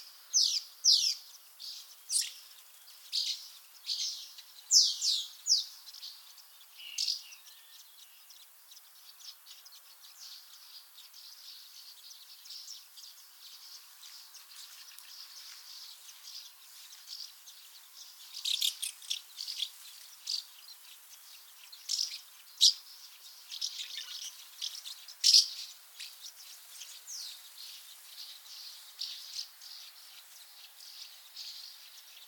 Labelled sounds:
Common House Martin (Delichon urbicum)